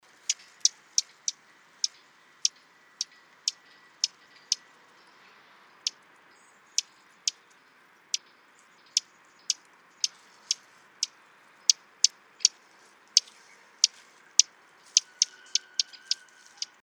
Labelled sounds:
Dusky Warbler (Phylloscopus fuscatus)
- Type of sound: call
- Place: Sashul, Knokke-Heist, West-Vlaanderen, Belgium
- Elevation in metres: 10
- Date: 2020-11-20